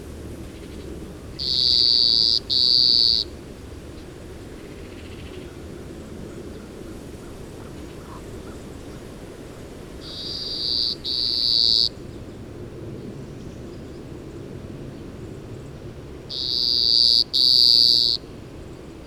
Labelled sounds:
Clay-colored Sparrow (Spizella pallida)
- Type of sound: song
- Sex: male
- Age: adult
- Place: Mont Royal Cemetery, Montréal, Québec, Canada
- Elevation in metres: 160
- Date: 2023-06-27 12:30
- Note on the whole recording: A (slightly) out of range individual that has been present at this location for several days. Rather uncommon in the East here and somewhat rare to show up on the island of Montreal. I believe this individual is the first record at this specific location (Mont Royal Cemetery) in 6 years. Habitat is mostly open graveyard with some trees and bushes sprinkled throughout. The bird sings from either in a tree or the top of tall gravestones (about 3 meters tall?) and has been staying in a very small restricted area of the cemetery despite similar habitat throughout. The bird sang two song types: a 2 buzz song and a multi-buzz song. This recording is the 2 buzz version. No filters applied, normalized to -3dB